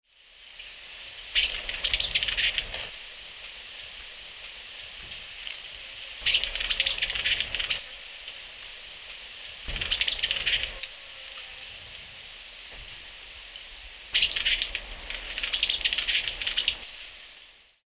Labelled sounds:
Red-tailed Comet (Sappho sparganurus)
- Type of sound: song
- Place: Calilegua NP, Jujuy, Argentina
- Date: 1983-09-05